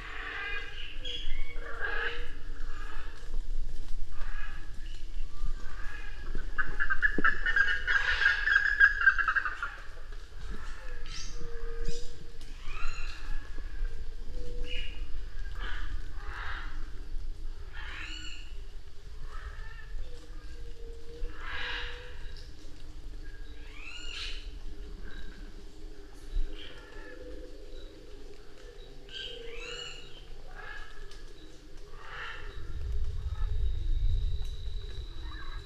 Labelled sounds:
Blue-and-yellow Macaw (Ara ararauna)
- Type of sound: call